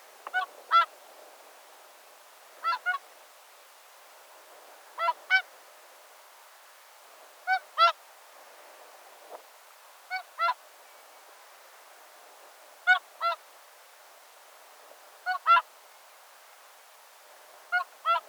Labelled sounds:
Whooper Swan (Cygnus cygnus)